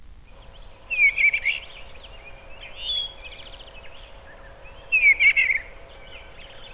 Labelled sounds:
Eastern Bluebird (Sialia sialis)
- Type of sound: song
- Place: Moffett River Bottoms, OK, United States
- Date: 1999-04-22 07:00
- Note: ID certainty 100%. (Archiv. tape 74 side B track 25 seq. A)